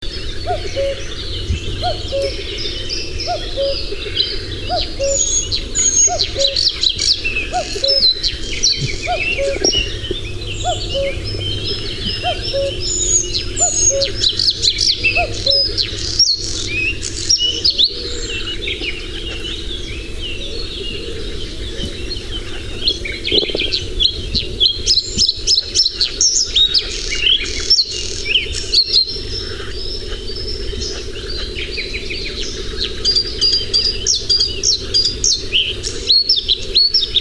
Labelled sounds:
Bluethroat (Luscinia svecica)
- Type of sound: song
- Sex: male
- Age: adult
- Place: Arrondissement de Louhans (near Lays-sur-le-Doubs), Saône-et-Loire, Bourgogne-Franche-Comté, France
- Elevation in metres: 180
- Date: 2021-06-06 07:30